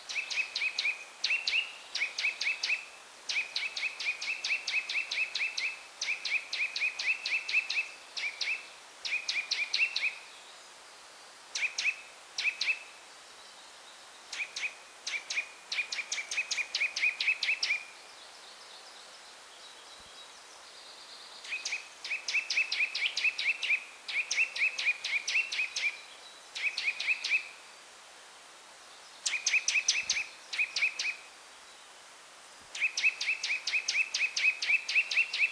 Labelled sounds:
Eurasian Nuthatch (Sitta europaea)